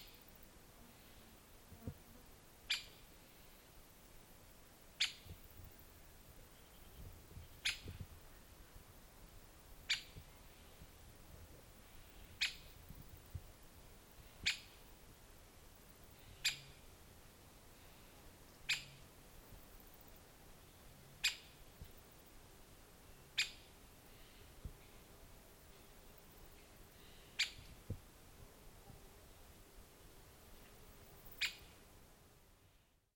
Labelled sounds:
White-winged Woodpecker (Dendrocopos leucopterus)
- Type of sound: call